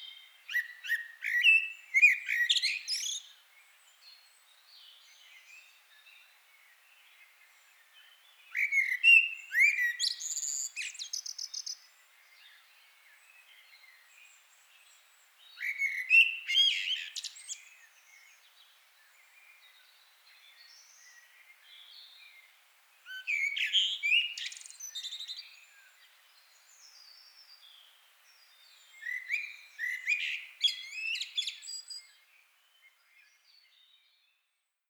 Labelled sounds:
Common Blackbird (Turdus merula)
- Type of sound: song